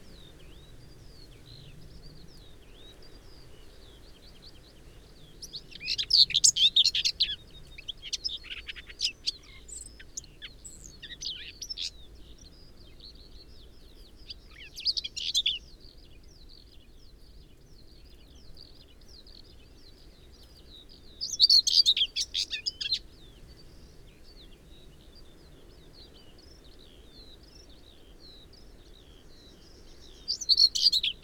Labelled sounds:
Common Whitethroat (Curruca communis)